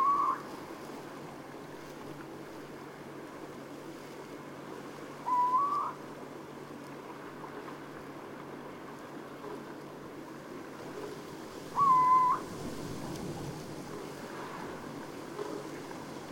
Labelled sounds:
Little Owl (Athene noctua)